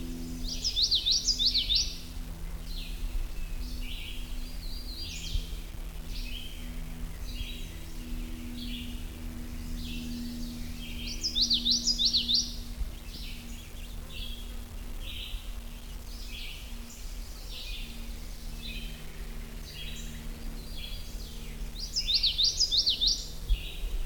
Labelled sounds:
Common Yellowthroat (Geothlypis trichas)
- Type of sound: song
- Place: Michigan, Pinckney SRA, United States
- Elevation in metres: 250
- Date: 2008-05-23